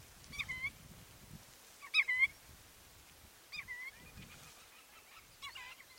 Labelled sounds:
Senegal Lapwing (Vanellus lugubris)
- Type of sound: call, song
- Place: Ol Pajeta Conservancy, Laikipia, Kenya
- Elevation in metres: 1800
- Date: 2015-05-02 17:00
- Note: Flock of about 15 Senegal Lapwings, together with two pairs of Crowned Lapwings. Photographed, and confirmed as Senegal and not Black-winged which was seen and recorded the previous day in an area about 5kms away. These birds did not have the Red around their eyes. Also appeared smaller in size